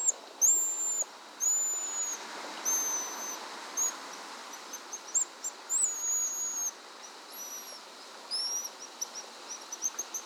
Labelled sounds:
Pigeon Guillemot (Cepphus columba)